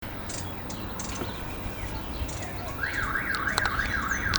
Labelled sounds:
Cinnamon Hummingbird (Amazilia rutila)
- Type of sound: flight call
- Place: Colonia Lomas del Toncontin, Tegucigalpa, Francisco Morazán, Honduras
- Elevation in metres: 1000
- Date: 2018-04-08 09:00